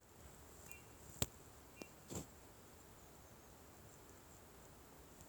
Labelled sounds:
Eurasian Bullfinch (Pyrrhula pyrrhula)
- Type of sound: call, flight call
- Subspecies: pyrrhula
- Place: Katowice Voivodeship (near Katowice), Katowice, Województwo Śląskie, Poland
- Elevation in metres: 280
- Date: 2023-11-30 13:57
- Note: Flock of 4 males was nearby. Monastery park with Fraxinus trees, about 1°C, sunny, snow cover